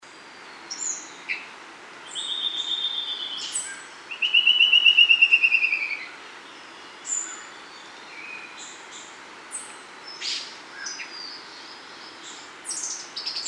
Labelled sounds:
Rufous-backed Antvireo (Dysithamnus xanthopterus)
- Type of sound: song
- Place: Itatiaia National Park. Agulhas Negras road, Brazil
- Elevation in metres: 2100
- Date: 2001-03-17 06:06